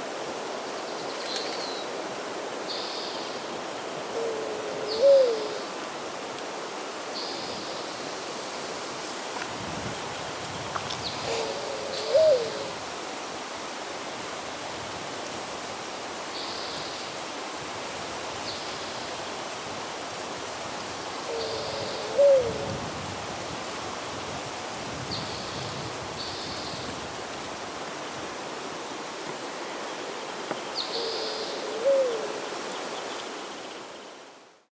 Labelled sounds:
Mourning Dove (Zenaida macroura)
- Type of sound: call